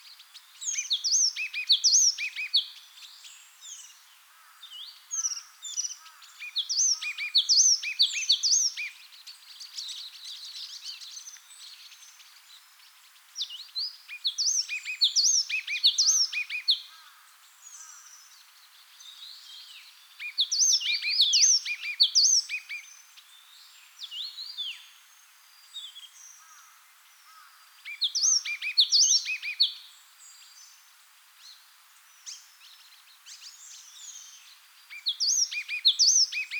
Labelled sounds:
Yellow Tit (Machlolophus holsti)
- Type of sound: song
- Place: Anmanshan Road, Heping District, Taichung City, Taiwan
- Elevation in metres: 2100
- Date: 2017-03-12 08:00